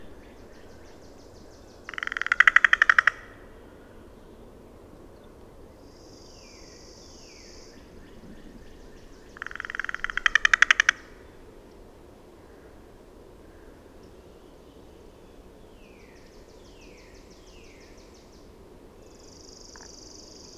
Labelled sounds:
American Crow (Corvus brachyrhynchos)
- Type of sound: call
- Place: Kettle Moraine State Park, South Unit, Waukesha Co., Wisconsin, United States
- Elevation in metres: 298
- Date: 2012-04-07 08:00
- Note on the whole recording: Rattle call